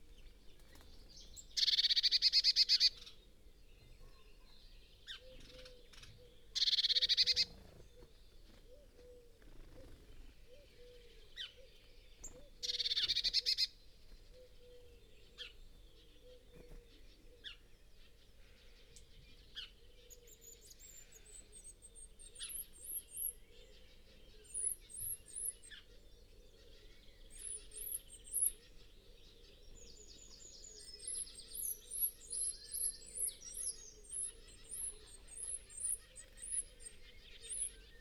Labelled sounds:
Eurasian Blue Tit (Cyanistes caeruleus)
- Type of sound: song
- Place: Ryedale District (near Helperthorpe), North Yorkshire, England, United Kingdom
- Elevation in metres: 80
- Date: 2015-05-10 05:26